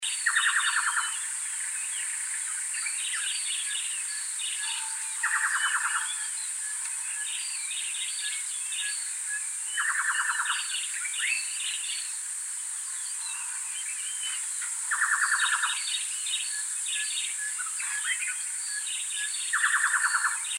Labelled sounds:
Fülleborn's Boubou (Laniarius fuelleborni)
- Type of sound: call
- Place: Chowo Forest patch, Nyika NP, Malawi
- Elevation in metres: 2200
- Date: 2017-12-02 08:30